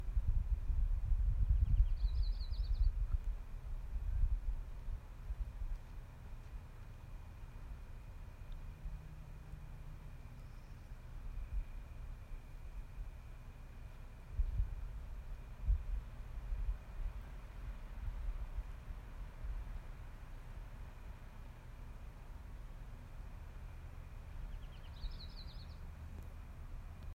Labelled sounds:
Myrtle Warbler (Setophaga coronata)
- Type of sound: song
- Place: North Vancouver, Greater Vancouver, British Columbia, Canada
- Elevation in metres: 1000
- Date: 2020-06-07 14:55
- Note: Calling from middle of tree